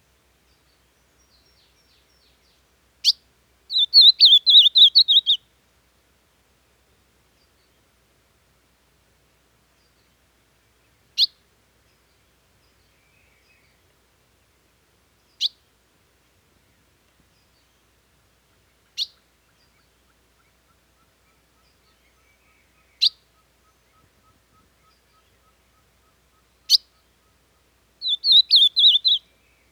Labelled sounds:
Ultramarine Grosbeak (Cyanoloxia brissonii)